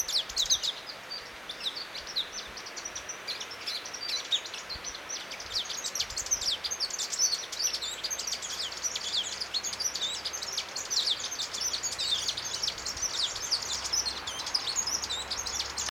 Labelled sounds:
Bronzy Sunbird (Nectarinia kilimensis)
- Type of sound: song
- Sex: male
- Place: Nyanga, Manicaland, Zimbabwe
- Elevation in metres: 2000
- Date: 2015-05-20 17:00
- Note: Harsh song given in response to playback